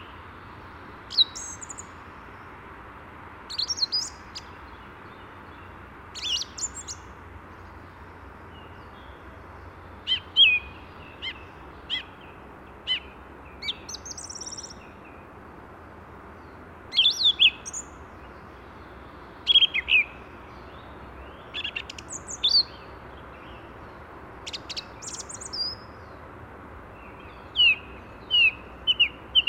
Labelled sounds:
Song Thrush (Turdus philomelos)
- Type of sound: song